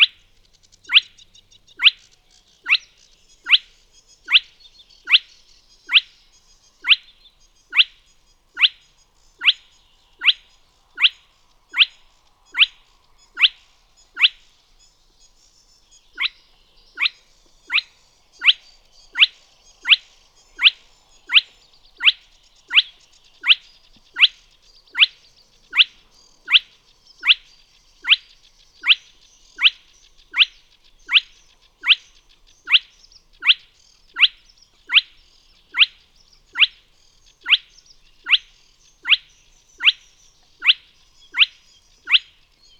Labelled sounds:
Spotted Crake (Porzana porzana)
- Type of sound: song